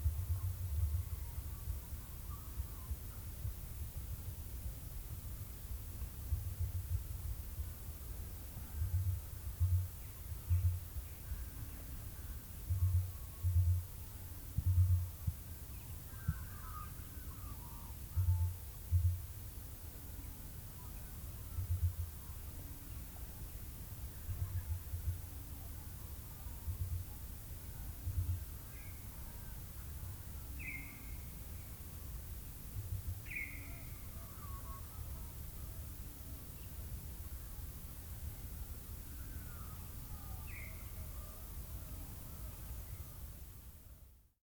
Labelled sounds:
Emu (Dromaius novaehollandiae)
- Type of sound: drumming